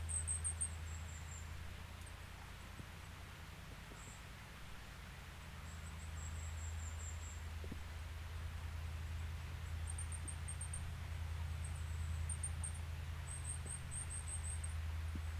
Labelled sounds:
Goldcrest (Regulus regulus)
- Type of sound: call